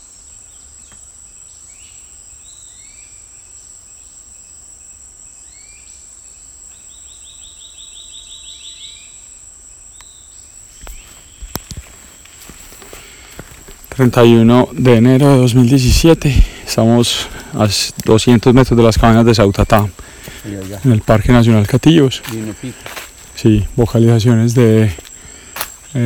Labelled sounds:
Scrub Greenlet (Hylophilus flavipes)
- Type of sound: song